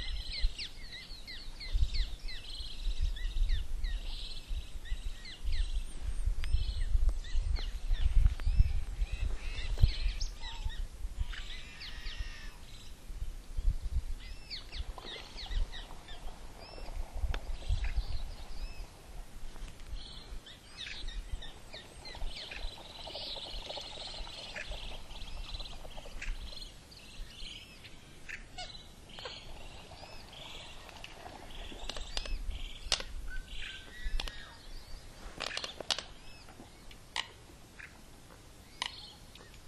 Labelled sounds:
Lesser Scaup (Aythya affinis)
- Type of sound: call